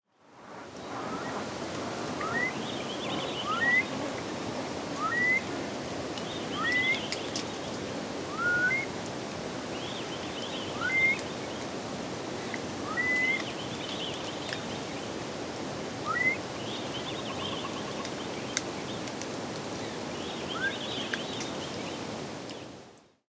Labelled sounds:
Himalayan Monal (Lophophorus impejanus)
- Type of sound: song
- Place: near Ghopte, Bagmati, Central Region, Nepal
- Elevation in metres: 3400
- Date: 2023-03-08 09:00